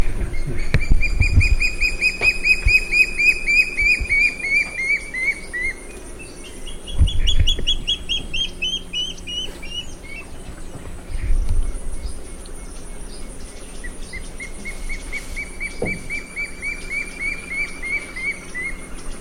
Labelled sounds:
Senegal Thick-knee (Burhinus senegalensis)
- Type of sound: call
- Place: West Gonja, Northern Region, Ghana
- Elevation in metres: 140
- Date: 2016-11-18 08:00